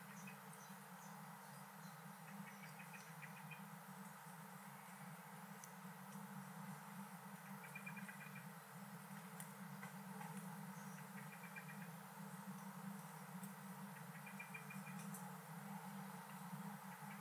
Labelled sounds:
Common Blackbird (Turdus merula)
- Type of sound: call